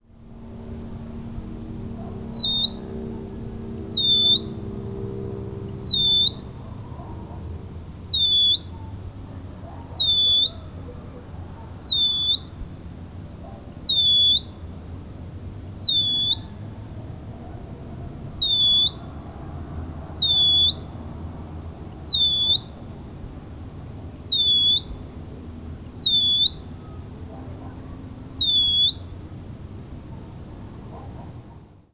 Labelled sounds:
Band-winged Nightjar (Systellura longirostris)
- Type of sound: song
- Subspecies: longirostris
- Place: Serra dos Cocais, Valinhos, São Paulo, Brazil
- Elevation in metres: 800
- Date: 2020-06-13 06:00